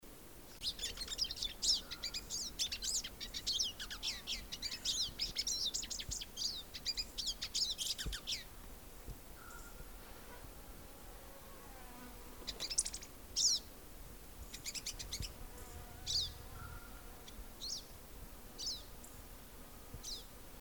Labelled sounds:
Pine Siskin (Spinus pinus)
- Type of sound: flight call, song
- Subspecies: macropterus
- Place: La Corona Arriba, Sierra San Pedro Martir, Baja California, Mexico
- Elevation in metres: 2400
- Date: 2006-05-09
- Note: perched song, then calls in flight